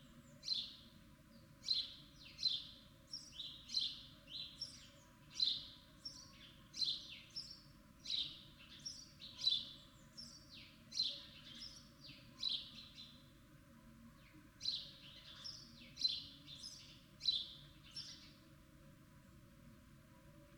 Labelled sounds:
House Sparrow (Passer domesticus)